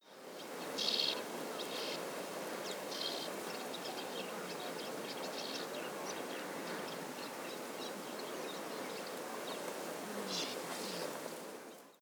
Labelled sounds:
Brown-throated Martin (Riparia paludicola)
- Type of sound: flight call
- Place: 10000 Flamingo Lodge, Ethiopia
- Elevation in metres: 1600
- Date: 2018-10-26 16:00